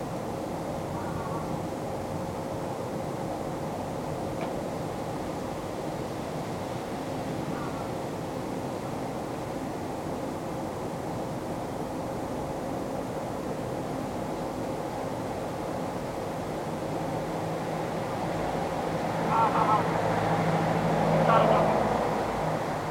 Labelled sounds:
Greylag Goose (Anser anser)
- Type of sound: call, flight call, nocturnal flight call
- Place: Villeneuve-d'Ascq, Nord, Hauts-de-France, France
- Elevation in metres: 40
- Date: 2018-10-28 23:29